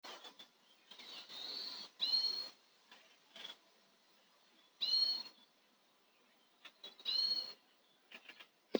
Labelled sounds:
Grey-capped Greenfinch (Chloris sinica)
- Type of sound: call
- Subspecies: sinica
- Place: 林场 (near Shanghai), Shang Hai Shi, China
- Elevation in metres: 10
- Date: 2021-06-09 15:30